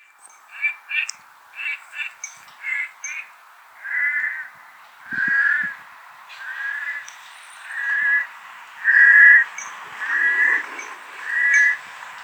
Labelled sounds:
Red-necked Grebe (Podiceps grisegena)
- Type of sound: song
- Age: adult
- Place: Värmdö, Stockholms län, Sweden
- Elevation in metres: 0
- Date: 2021-04-22 17:30